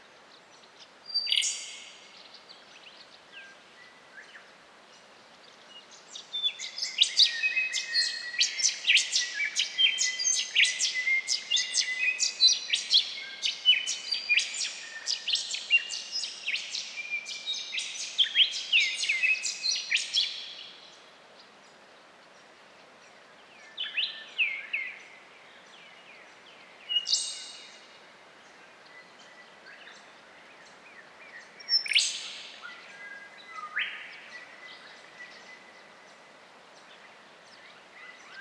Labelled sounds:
Rufous Songlark (Cincloramphus mathewsi)